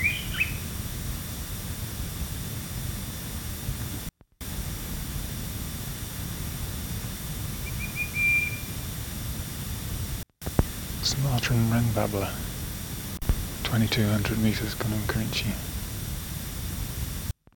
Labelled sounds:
Rusty-breasted Wren-Babbler (Gypsophila rufipectus)
- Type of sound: call